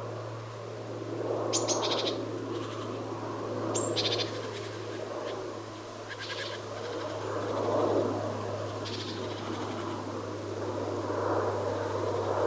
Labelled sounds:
Great Tit (Parus major)
- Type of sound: alarm call